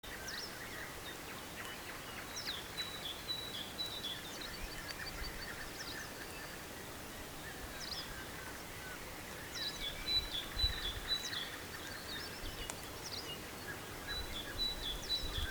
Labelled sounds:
Great Tit (Parus major)
- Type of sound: song
- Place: Yamanchurino, Yalchiksky District, Chuvashia Republic, Russian Federation
- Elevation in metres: 100
- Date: 2023-05-26 08:30